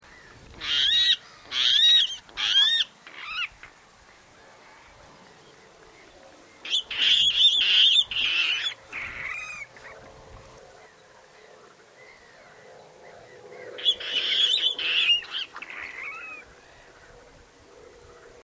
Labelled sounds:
Water Rail (Rallus aquaticus)
- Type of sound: call ("sharming")
- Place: Groene Jonker, Zevenhoven, Zuid-Holland, Netherlands
- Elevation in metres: -10
- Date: 2012-05-07 21:30